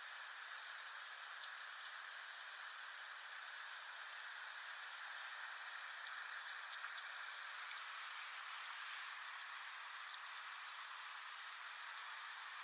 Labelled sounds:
Long-tailed Tit (Aegithalos caudatus)